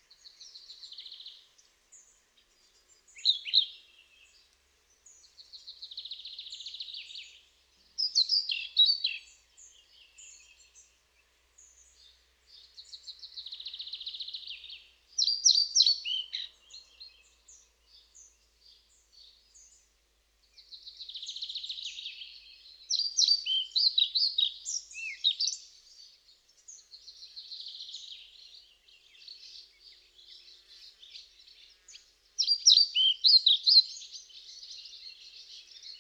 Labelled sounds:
European Pied Flycatcher (Ficedula hypoleuca)
- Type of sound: song